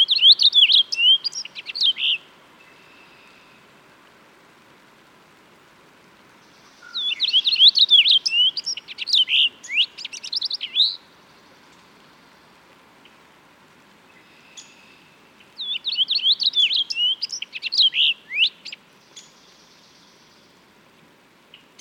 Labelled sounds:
Purple Finch (Haemorhous purpureus)
- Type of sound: song